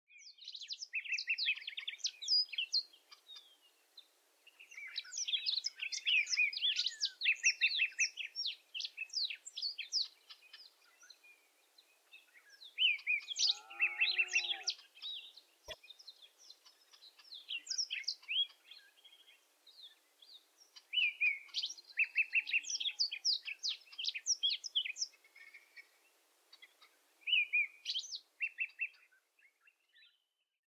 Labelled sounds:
White-throated Robin-Chat (Cossypha humeralis)
- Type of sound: call, cattle
- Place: City of Matlosana (near Hartbeesfontein), Southern DC, North West, South Africa
- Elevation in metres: 1500
- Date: 2022-04-06 06:00